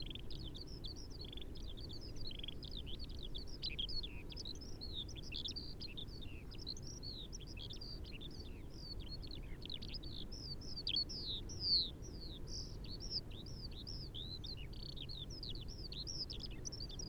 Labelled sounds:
Eurasian Skylark (Alauda arvensis)
- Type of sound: song